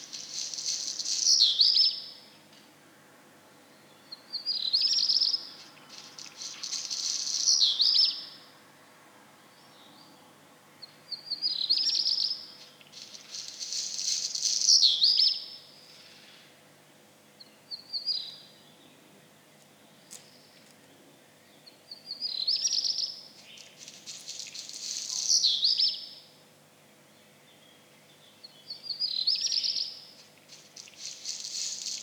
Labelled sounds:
Black Redstart (Phoenicurus ochruros)
- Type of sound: song